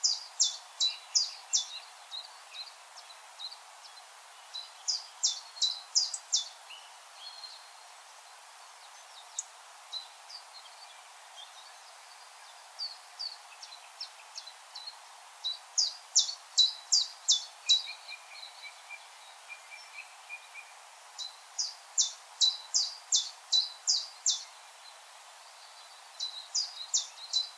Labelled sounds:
Common Chiffchaff (Phylloscopus collybita)
- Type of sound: song